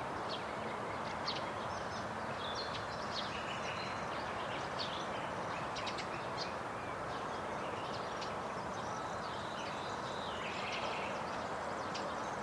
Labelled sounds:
Eurasian Tree Sparrow (Passer montanus)